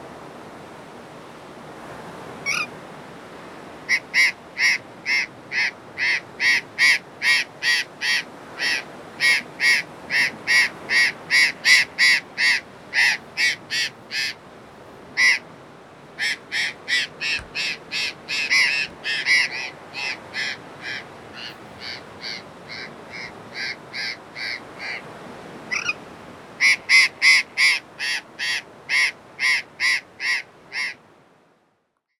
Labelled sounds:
Burrowing Parrot (Cyanoliseus patagonus)